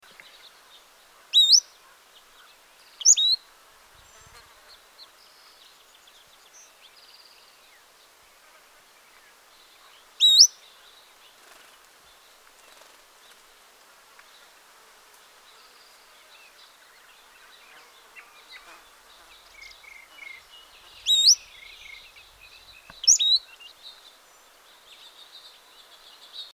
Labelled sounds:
Pacific-slope Flycatcher (Empidonax difficilis)
- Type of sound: call
- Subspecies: insulicola
- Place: Prisoner's Harbor, Santa Cruz Island, Santa Barbara Co., California, United States
- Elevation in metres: 0
- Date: 2015-05-04 11:25